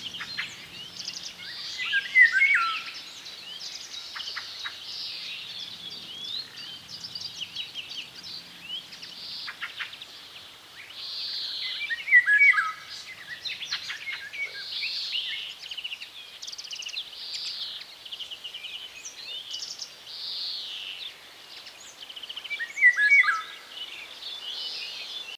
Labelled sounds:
Eurasian Golden Oriole (Oriolus oriolus)
- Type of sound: song